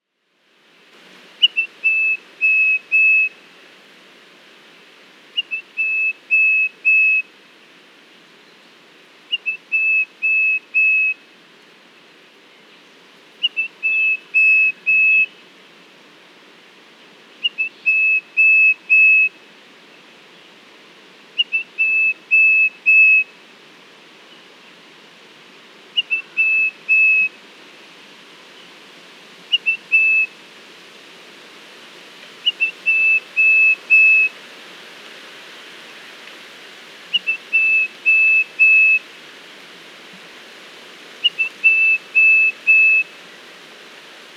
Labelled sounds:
Western Yellow Robin (Eopsaltria griseogularis)
- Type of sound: song
- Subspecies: griseogularis
- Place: Tomingley Rd, Dryandra Woodland, Western Australia, Australia
- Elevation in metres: 340
- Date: 2017-07-25 08:30